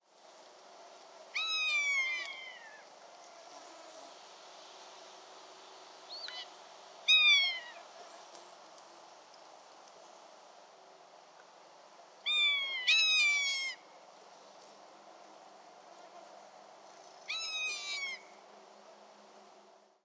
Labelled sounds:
Rough-legged Buzzard (Buteo lagopus)
- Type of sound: alarm call
- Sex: female, male
- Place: Bjurholm, Bjurholm Municipality, Västerbottens län, Sweden
- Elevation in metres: 160
- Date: 2019-06-16 19:00
- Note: Recorded during a very short visit in the proximity of a breeding site. Exact location concealed